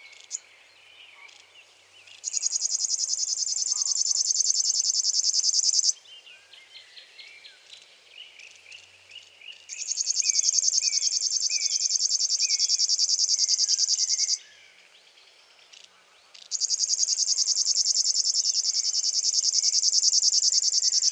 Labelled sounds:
River Warbler (Locustella fluviatilis)